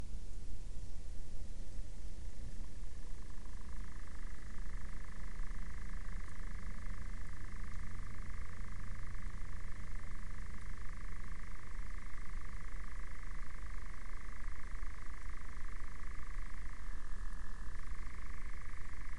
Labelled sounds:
European Nightjar (Caprimulgus europaeus)
- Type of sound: song
- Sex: male
- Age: adult
- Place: Bishops Wood, near Chipnall, Shropshire/Staffordshire, England, United Kingdom
- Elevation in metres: 140
- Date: 2020-05-29 00:00